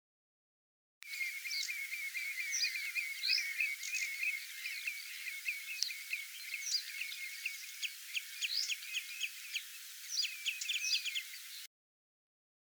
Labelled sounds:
Common Redshank (Tringa totanus)
- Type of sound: call
- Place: Gmina Brodnica, Śrem County, wielkopolskie, Poland
- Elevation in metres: 60
- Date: 2020-05-23 09:00